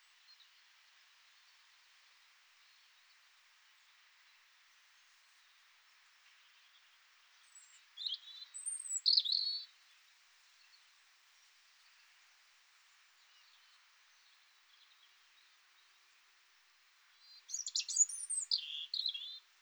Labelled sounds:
European Robin (Erithacus rubecula)